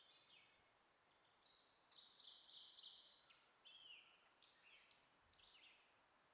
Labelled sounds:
Ovenbird (Seiurus aurocapilla)
- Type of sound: song
- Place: Mew Lake Campground, Nipissing District, Ontario, Canada
- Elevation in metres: 400
- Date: 2019-07-01 20:00